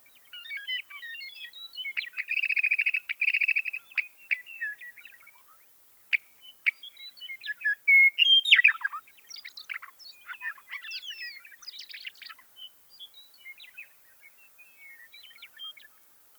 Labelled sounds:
Western Meadowlark (Sturnella neglecta)